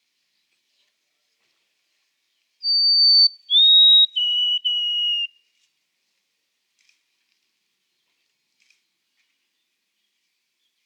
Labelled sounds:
White-throated Sparrow (Zonotrichia albicollis)
- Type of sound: song